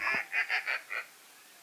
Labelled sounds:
Marsh Owl (Asio capensis)
- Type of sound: call
- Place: Ventersdorp, Southern DC, North West, South Africa
- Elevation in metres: 1500
- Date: 2019-03-14 05:30
- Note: I recorded a different bird and only later heard the Owl in the background